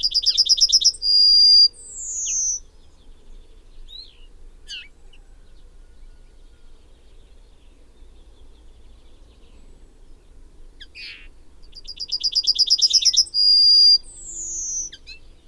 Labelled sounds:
Yellowhammer (Emberiza citrinella)
- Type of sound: song